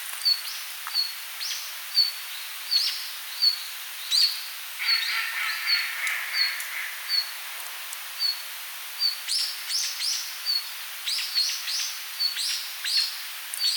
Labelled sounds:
Red-flanked Bluetail (Tarsiger cyanurus)